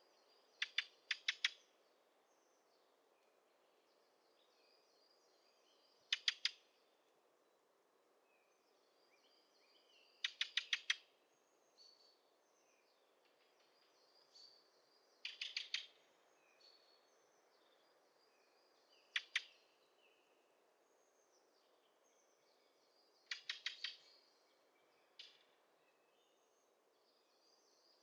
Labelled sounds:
Ring Ouzel (Turdus torquatus)